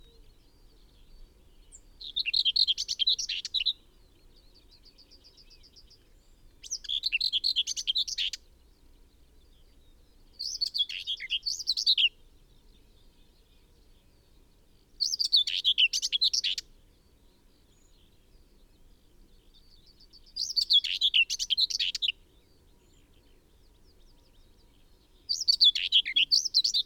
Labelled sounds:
Common Whitethroat (Curruca communis)
- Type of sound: song
- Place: Ryedale District (near Helperthorpe), North Yorkshire, England, United Kingdom
- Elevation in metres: 80
- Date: 2014-05-07 06:13